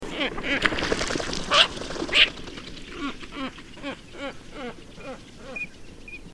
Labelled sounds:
Yellow-billed Teal (Anas flavirostris)
- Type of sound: call
- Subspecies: oxyptera
- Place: Ondores, Junin, Peru
- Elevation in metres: 4100
- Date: 2009-11-18 16:00